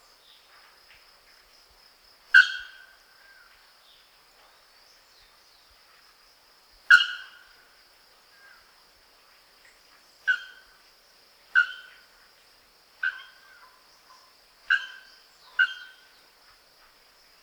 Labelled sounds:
Bare-throated Bellbird (Procnias nudicollis)
- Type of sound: song
- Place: Joinville, Santa Catarina, Brazil
- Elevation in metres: 20
- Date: 2016-09-26 08:51